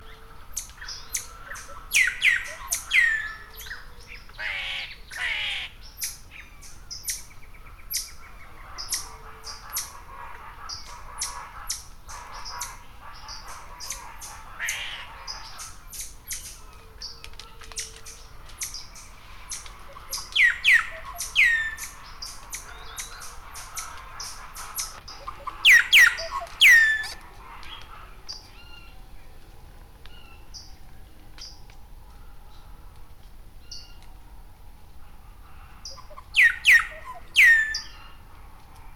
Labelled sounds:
Solitary Cacique (Cacicus solitarius)
- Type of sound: song
- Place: Pantanal, Pixaim area, Mato Grosso, Brazil
- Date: 2005-07-30 07:45
- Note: ID certainty 100%. (Archiv. tape 378 side A track 16 seq. B)